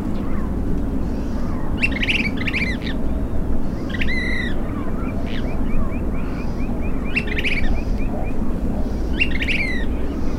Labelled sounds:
Brown-crested Flycatcher (Myiarchus tyrannulus)